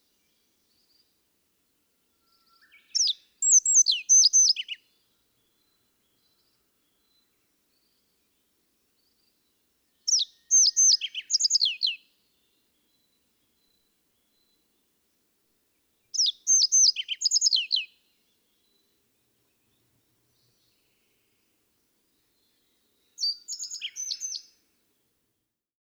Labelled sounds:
Yellow Bunting (Emberiza sulphurata)
- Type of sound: song